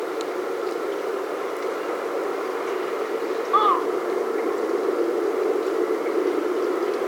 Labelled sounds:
Eurasian Bittern (Botaurus stellaris)
- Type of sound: nocturnal flight call
- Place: Bremerhaven, Bremen, Germany
- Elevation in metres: 10
- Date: 2023-04-23 03:20